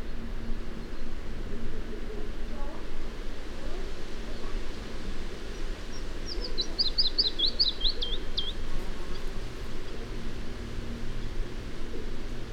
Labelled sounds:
Common Chiffchaff (Phylloscopus collybita)
- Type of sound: song